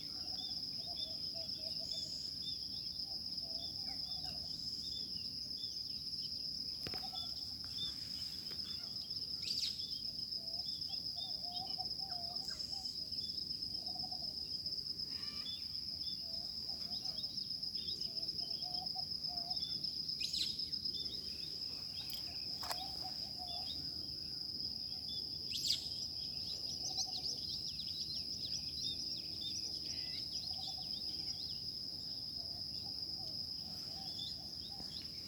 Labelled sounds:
Chestnut-breasted Mannikin (Lonchura castaneothorax)
- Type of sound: song